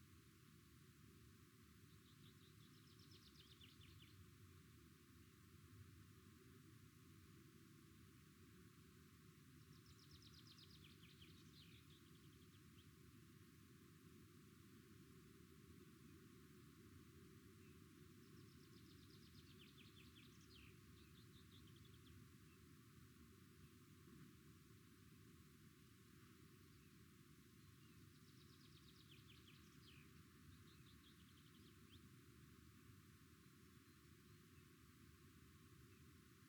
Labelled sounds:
Common Chaffinch (Fringilla coelebs)